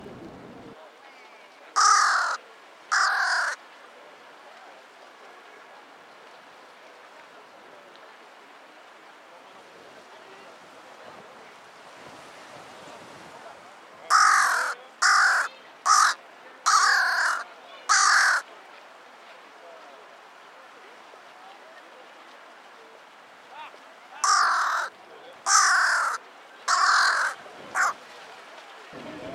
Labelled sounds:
Carrion Crow (Corvus corone)
- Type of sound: begging call
- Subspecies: corone
- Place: Tuileries Garden, Paris, Île-de-France, France
- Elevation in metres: 30
- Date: 2019-03-10 15:00
- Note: Immature crow (1cy) talking with himself in a park on a windy day. Distance: >30m Equipment: Tascam DR-05 + Sennheiser ME66/K6 + Rycote Windjammer Edits: -6dB high-pass filter at 500Hz